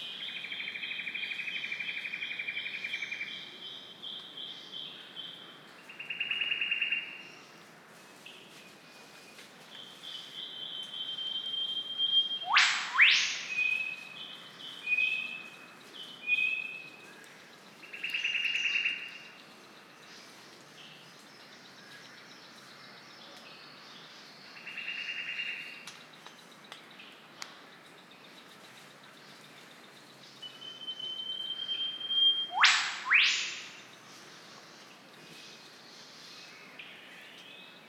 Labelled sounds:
Eastern Whipbird (Psophodes olivaceus)
- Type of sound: song